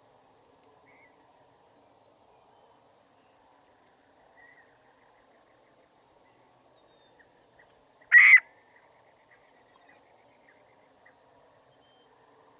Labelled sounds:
Scaled Quail (Callipepla squamata)